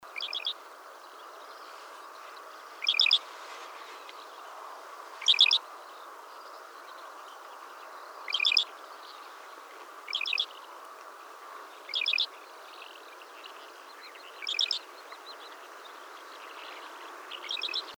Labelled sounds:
Iberian Grey Shrike (Lanius meridionalis)
- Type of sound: song
- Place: Timoneda d'Alfés, Lleida, Catalonia, Spain
- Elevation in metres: 190
- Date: 2014-02-02 10:48
- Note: Perched on bush